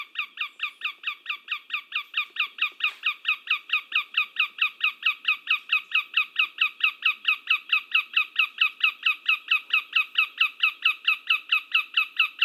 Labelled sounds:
Magdalena Tapaculo (Scytalopus rodriguezi)
- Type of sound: song
- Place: Reinita Cielo Azul ProAves Reserve, Santander, Colombia
- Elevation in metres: 1400
- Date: 2016-12-24 13:30